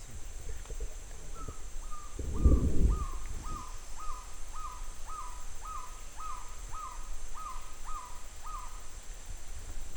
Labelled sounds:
Choco Trogon (Trogon comptus)
- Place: Buenaventura, Valle del Cauca, Colombia
- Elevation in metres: 90
- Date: 2022-12-29 07:00